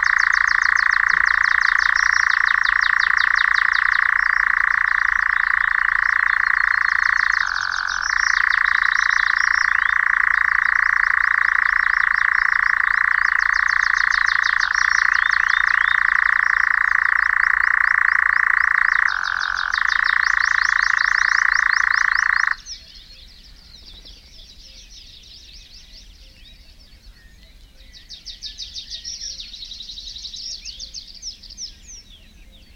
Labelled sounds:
European Nightjar (Caprimulgus europaeus)
- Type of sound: song